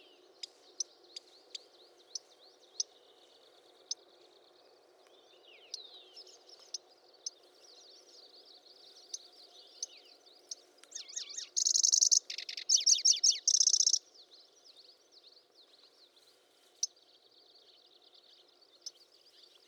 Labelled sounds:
Pallas's Grasshopper Warbler (Helopsaltes certhiola)